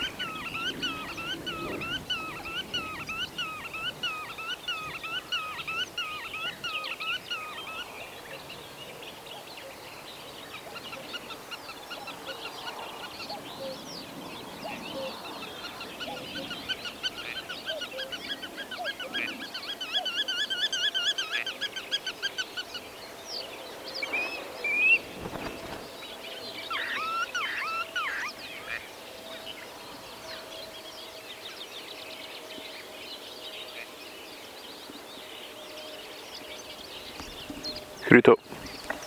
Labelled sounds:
Black-tailed Godwit (Limosa limosa)
- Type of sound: song
- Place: Wuustwezel, Antwerpen, Vlaanderen, Belgium
- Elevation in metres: 10
- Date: 2019-05-10 00:00